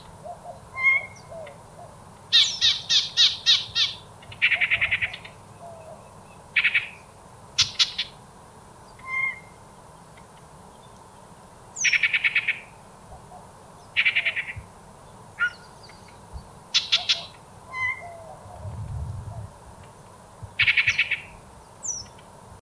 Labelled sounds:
Yellow-breasted Chat (Icteria virens)
- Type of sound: song